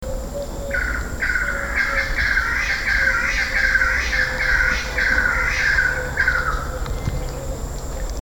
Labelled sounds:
Ahanta Spurfowl (Pternistis ahantensis)
- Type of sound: call
- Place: Abuko Nature Reserve, Gambia
- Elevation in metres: 10
- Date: 1995-11-19
- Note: Duetting pair?